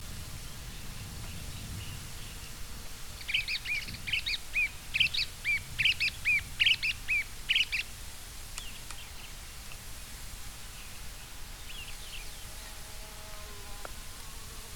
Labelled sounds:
Lesser Wagtail-Tyrant (Stigmatura napensis)
- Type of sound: duet
- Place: Canudos, Bahia, Brazil
- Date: 2004-01-26 08:00
- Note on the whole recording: ID certainty 90%. (Archiv. tape 302 side A track 31 seq. B)